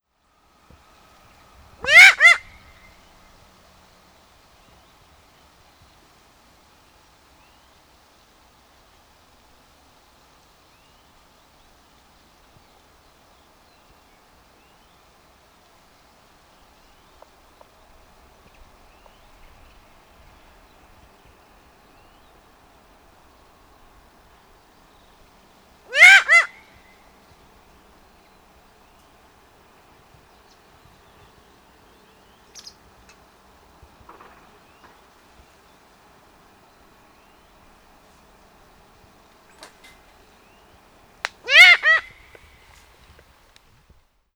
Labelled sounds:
Eurasian Eagle-Owl (Bubo bubo)
- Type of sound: alarm call
- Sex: female
- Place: Kerava, Uusimaa, Finland
- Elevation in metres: 50
- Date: 2014-06-07 17:20
- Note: Female alarm call, close the nestlings. Very aggressive female, willing to attack